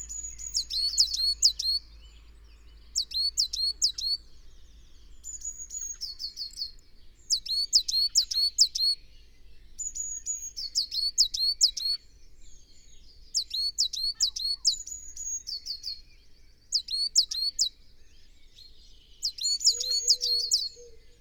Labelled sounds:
Coal Tit (Periparus ater)
- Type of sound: song